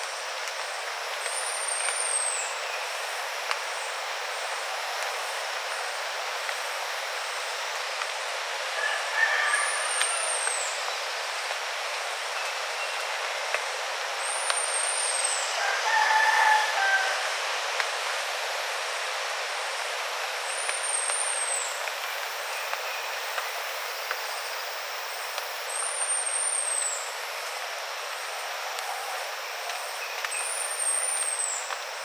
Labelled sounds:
Bicol Ground Warbler (Robsonius sorsogonensis)
- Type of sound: song
- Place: Real, Quezon, Calabarzon, Philippines
- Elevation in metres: 600
- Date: 2023-07-27 06:52